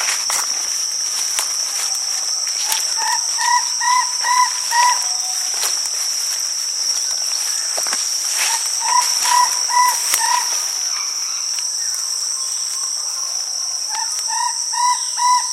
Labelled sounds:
Chestnut-backed Owlet (Glaucidium castanotum)
- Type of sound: song